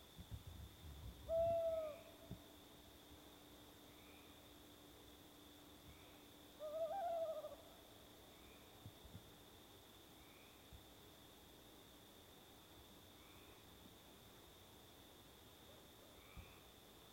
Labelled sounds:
Tawny Owl (Strix aluco)
- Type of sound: song